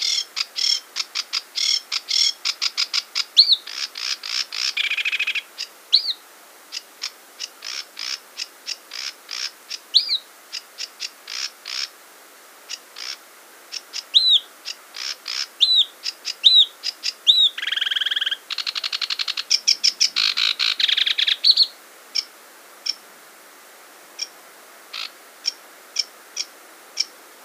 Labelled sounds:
Marsh Warbler (Acrocephalus palustris)
- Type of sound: song